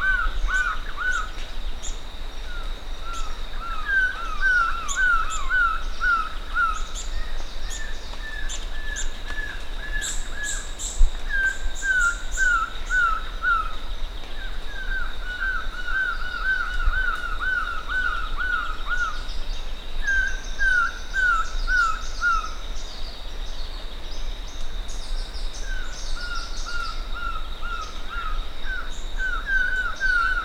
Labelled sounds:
Black-throated Trogon (Trogon rufus)
- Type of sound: song